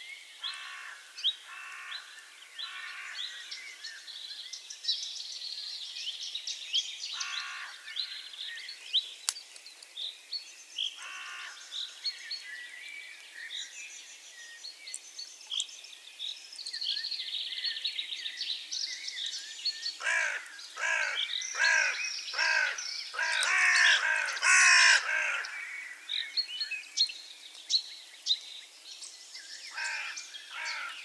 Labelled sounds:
Hooded Crow (Corvus cornix)
- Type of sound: call